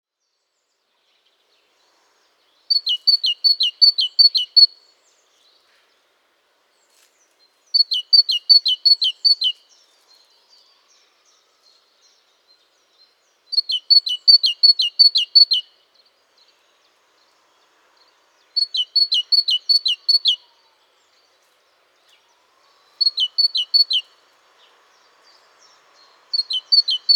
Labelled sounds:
Great Tit (Parus major)
- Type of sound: song
- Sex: male
- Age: adult
- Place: Arrondissement Turnhout (near Geel), Antwerpen, Vlaams Gewest, Belgium
- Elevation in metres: 20
- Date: 2022-03-21 12:25